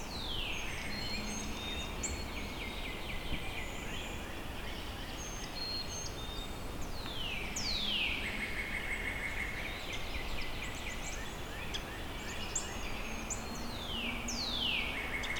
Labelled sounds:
Winter Wren (Troglodytes hiemalis)